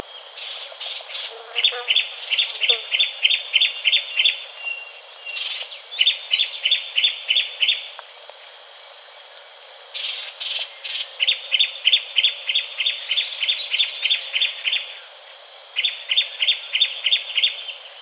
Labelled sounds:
Yellow-breasted Apalis (Apalis flavida)
- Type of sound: imitation, song
- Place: Mbatamila, Mecula, Niassa, Mozambique
- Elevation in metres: 600
- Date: 2016-12-09 06:15